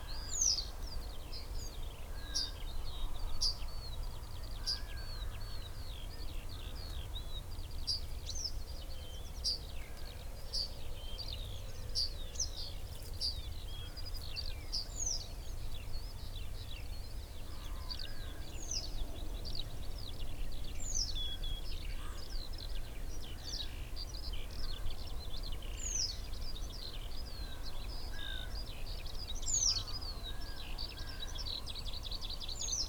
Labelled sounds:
Western Yellow Wagtail (Motacilla flava)